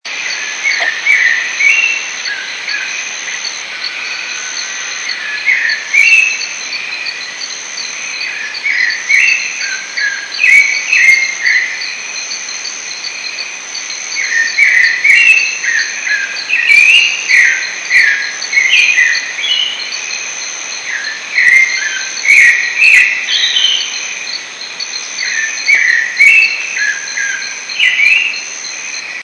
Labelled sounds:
Pale-breasted Thrush (Turdus leucomelas)
- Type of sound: song
- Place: Engenho Jussará, Gravatá, Pernambuco, Brazil
- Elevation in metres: 700
- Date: 2005-04-22 15:00